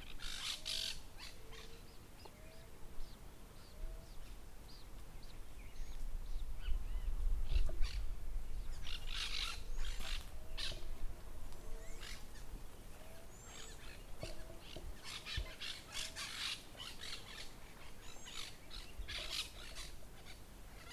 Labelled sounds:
Brown-throated Parakeet (Eupsittula pertinax)
- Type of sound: flight call